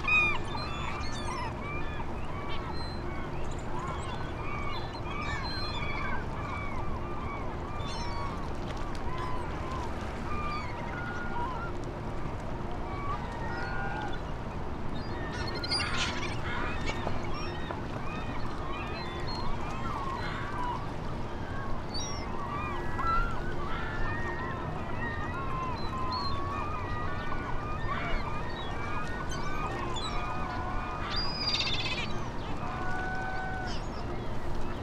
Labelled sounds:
Short-billed Gull (Larus brachyrhynchus)
- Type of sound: call